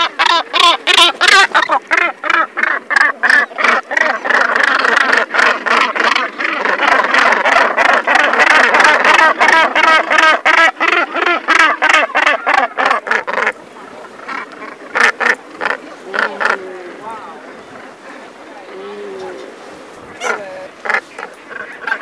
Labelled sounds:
Northern Gannet (Morus bassanus)
- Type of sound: call